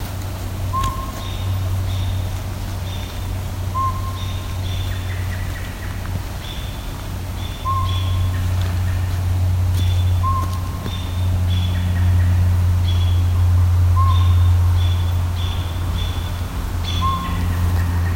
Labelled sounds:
Northern Pygmy Owl (Glaucidium californicum)
- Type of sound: call
- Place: Bainbridge Island, Kitsap County, Washington, United States
- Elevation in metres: 20
- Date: 2018-02-11 06:30